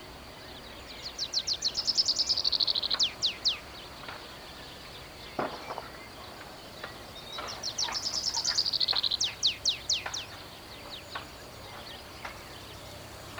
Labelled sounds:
Tree Pipit (Anthus trivialis)
- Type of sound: song